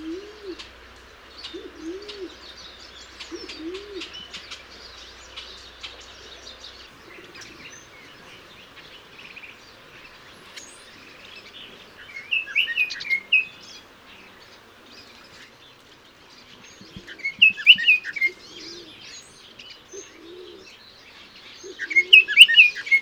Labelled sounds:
Band-tailed Pigeon (Patagioenas fasciata)